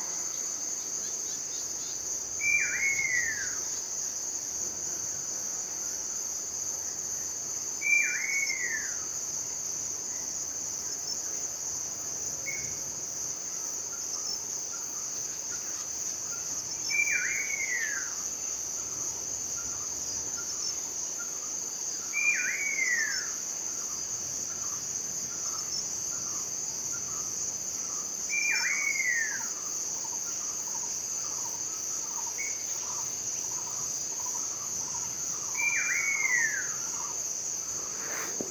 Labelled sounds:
Great Eared Nightjar (Lyncornis macrotis)
- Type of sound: song